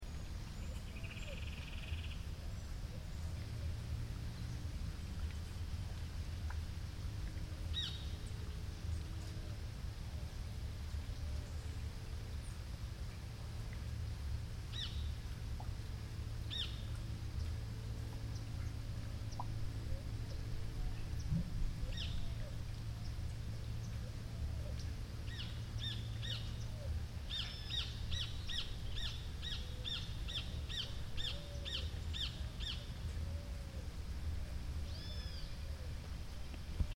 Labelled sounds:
Rufous Hornero (Furnarius rufus)
- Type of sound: alarm call, call
- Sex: female, male
- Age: adult
- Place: Colón, Departamento Colón, Entre Ríos, Argentina
- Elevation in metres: 10
- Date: 2020-04-28 16:00